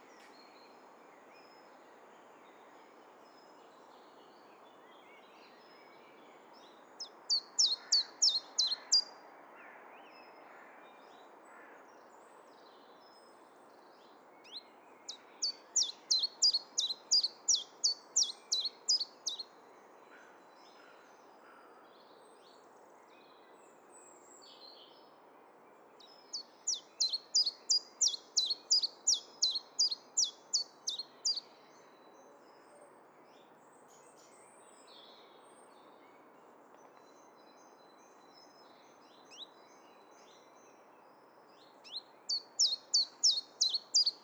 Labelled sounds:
Common Chiffchaff (Phylloscopus collybita)
- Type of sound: song